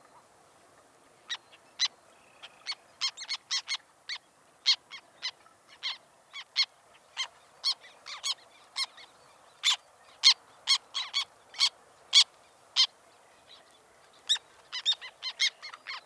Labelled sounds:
Black Tern (Chlidonias niger)